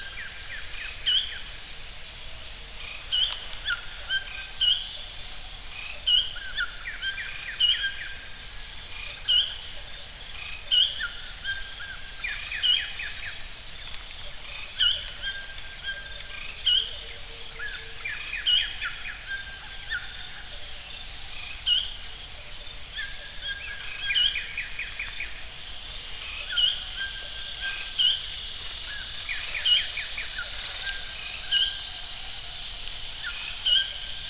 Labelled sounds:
Chestnut-throated Spinetail (Synallaxis cherriei)